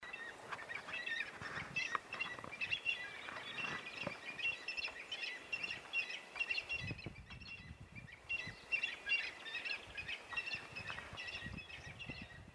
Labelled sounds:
Orange River Francolin (Scleroptila gutturalis)
- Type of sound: song
- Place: Sandymountpark, Fauresmith, Free State, South Africa
- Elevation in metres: 1500
- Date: 2016-05-11 18:00